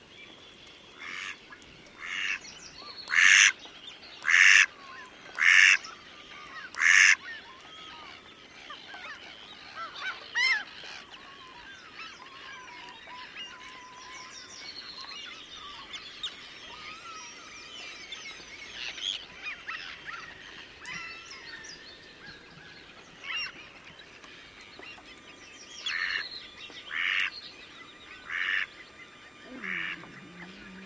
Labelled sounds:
Mallard (Anas platyrhynchos)
- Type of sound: call
- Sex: male
- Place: Lake Prestvannet, Tromsø, Troms, Norway
- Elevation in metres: 100
- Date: 2015-05-29 06:00